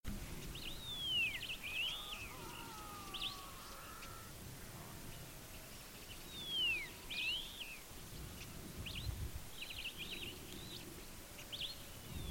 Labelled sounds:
Karoo Long-billed Lark (Certhilauda subcoronata)
- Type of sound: call
- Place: Aberdeen Plain, Western District, Eastern Cape, South Africa
- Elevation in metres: 480
- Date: 2016-06-05 07:30